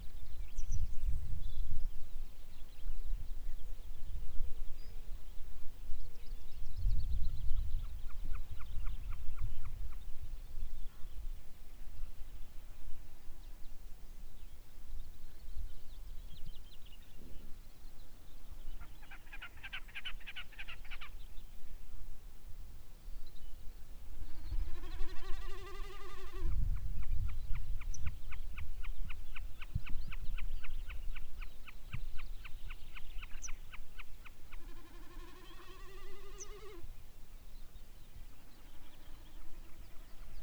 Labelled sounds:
Common Snipe (Gallinago gallinago)